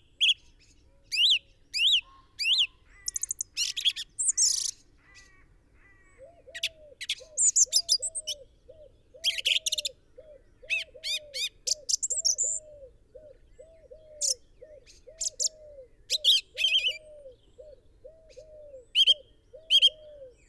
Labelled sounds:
Song Thrush (Turdus philomelos)
- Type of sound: song